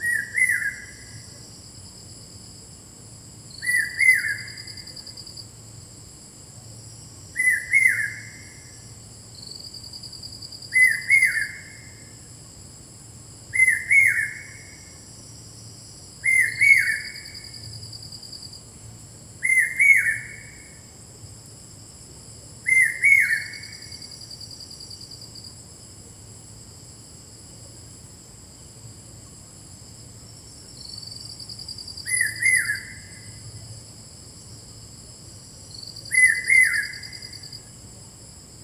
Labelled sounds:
Common Hawk-Cuckoo (Hierococcyx varius)
- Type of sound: call